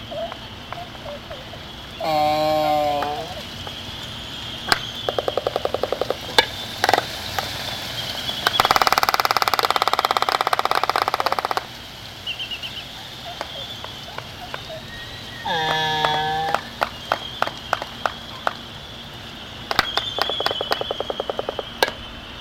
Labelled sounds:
Laysan Albatross (Phoebastria immutabilis)